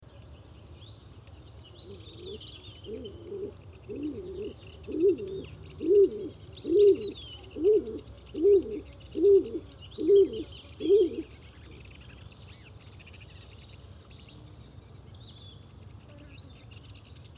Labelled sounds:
Stock Dove (Columba oenas)
- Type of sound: song
- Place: Karamay, Xinjiang, China
- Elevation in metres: 300
- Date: 2022-05-16 08:30